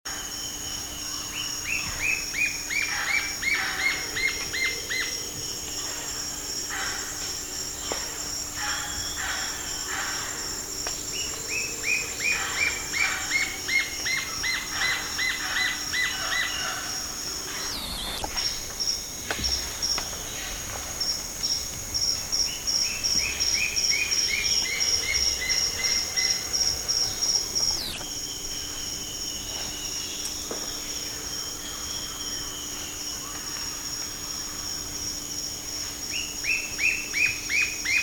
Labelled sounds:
White-flanked Antwren (Myrmotherula axillaris)
- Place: PNN Chiribiquete, cunaré- Amú, Colombia
- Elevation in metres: 350
- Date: 2001-01-02